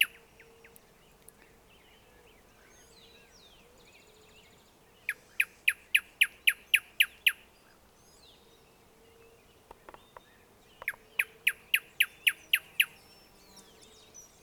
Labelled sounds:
Elegant Crescentchest (Melanopareia elegans)
- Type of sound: song